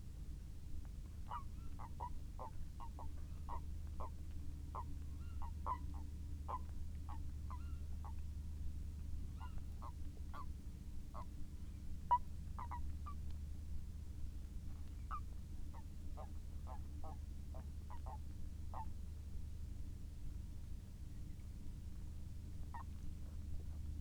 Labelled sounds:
Common Toad (Bufo bufo)
- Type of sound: advertisement call